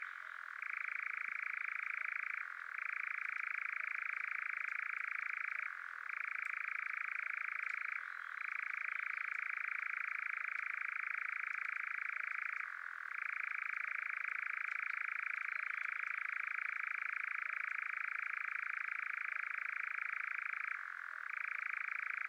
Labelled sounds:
European Nightjar (Caprimulgus europaeus)
- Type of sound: song